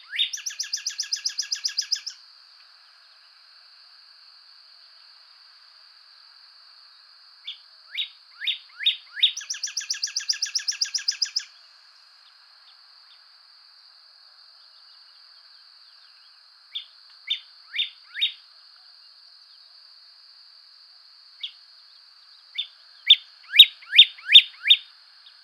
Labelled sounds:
Northern Cardinal (Cardinalis cardinalis)
- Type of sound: song